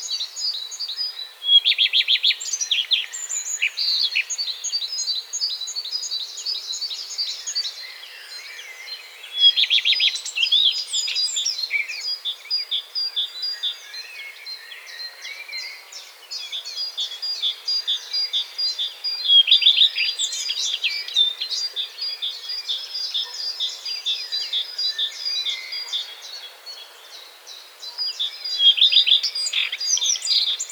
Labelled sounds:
Common Redstart (Phoenicurus phoenicurus)
- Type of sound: song